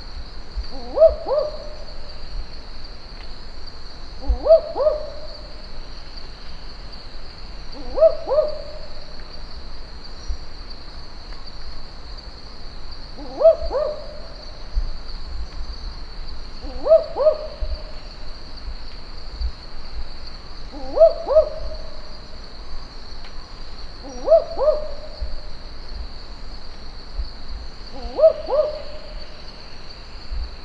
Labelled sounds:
Barking Owl (Ninox connivens)
- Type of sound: song